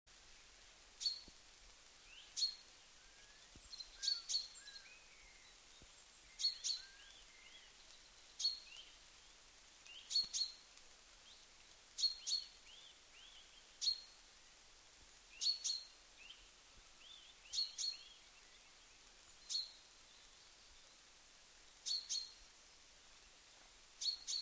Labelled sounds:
Great Tit (Parus major)
- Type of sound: call
- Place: zufre, huelva, andalucía, Spain
- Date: 2016-01-17